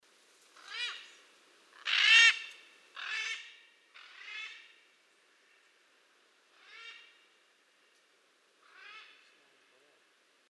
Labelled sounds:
Military Macaw (Ara militaris)
- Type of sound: call
- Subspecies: mexicanus
- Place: Rancho Santa Barbara, Sonora, Mexico
- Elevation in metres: 1100
- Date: 2016-03-22 10:54
- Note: good but brief flight calls, probably the same birds as in recent recordings; Arroyo Santa Barbara; formerly A. m. sheffleri (van Rossem from very close to this locale)